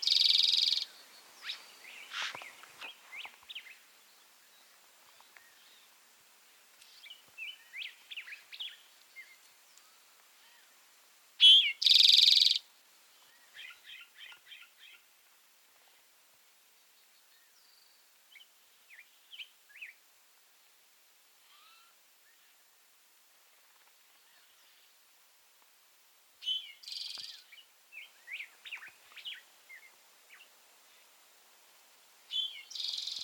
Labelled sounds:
Spotted Towhee (Pipilo maculatus)
- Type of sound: song